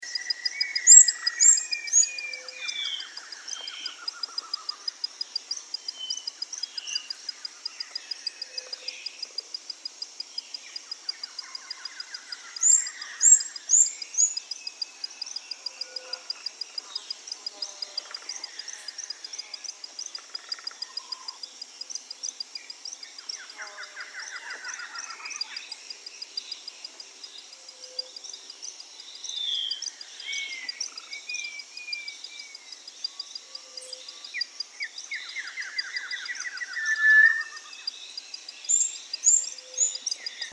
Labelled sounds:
Rufous-breasted Piculet (Picumnus rufiventris)
- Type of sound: song
- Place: Oceania, Madre de Dios, Peru
- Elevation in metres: 250
- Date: 2009-10-30 08:35
- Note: some very quiet drumming in the background as well